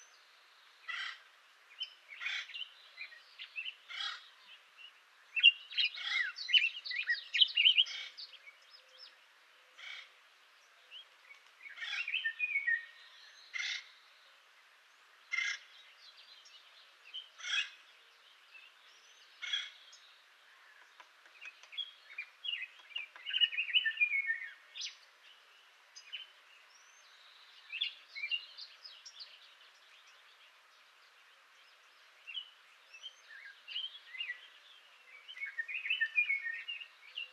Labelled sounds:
Scott's Oriole (Icterus parisorum)
- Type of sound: song